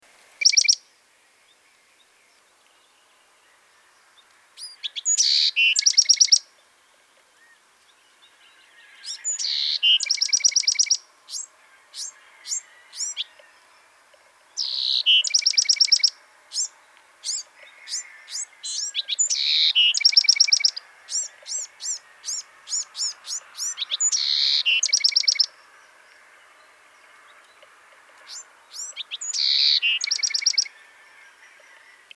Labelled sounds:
Bewick's Wren (Thryomanes bewickii)
- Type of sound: song
- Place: 66th Ave/Tyler Street, Thermal, Riverside County, California, United States
- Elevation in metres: -40
- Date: 2015-05-13 06:20